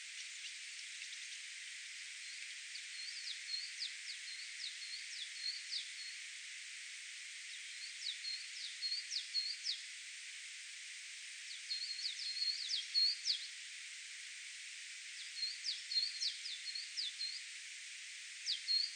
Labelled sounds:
Coal Tit (Periparus ater)
- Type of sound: song